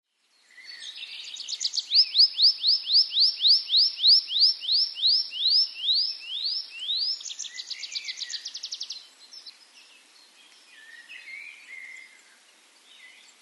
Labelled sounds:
Tree Pipit (Anthus trivialis)
- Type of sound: song
- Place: Meijendelse Berg, Meijendel, Wassenaar, ZH, Netherlands
- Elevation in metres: 10
- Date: 2012-05-08 07:05
- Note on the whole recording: Singing from tops of oaks most of the time but sometimes from branches close to the ground. In increasing light rain. Most direct hits on recorder removed. [52.127, 4.324]